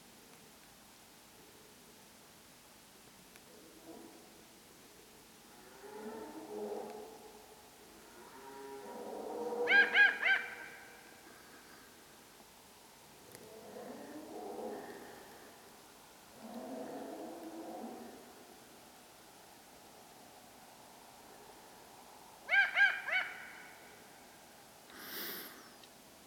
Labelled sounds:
Eurasian Eagle-Owl (Bubo bubo)
- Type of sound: call